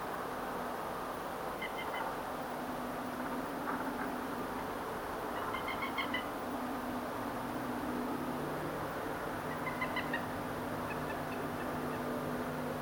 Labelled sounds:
Common Moorhen (Gallinula chloropus)
- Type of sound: flight call, nocturnal flight call
- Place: Rochefort, Charente-Maritime, Nouvelle-Aquitaine, France
- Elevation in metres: 0
- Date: 2019-04-10 23:45
- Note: NFC, Nocturnal Migration, Flight Call